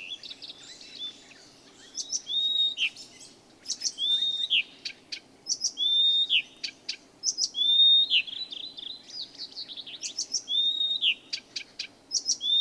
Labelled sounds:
Blyth's Reed Warbler (Acrocephalus dumetorum)